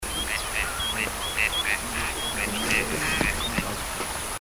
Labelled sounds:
Gadwall (Mareca strepera)
- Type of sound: call
- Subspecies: strepera
- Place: Kaziranga National Park, Sohola Beel, Assam, India
- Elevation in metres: 70
- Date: 2012-11-25 10:00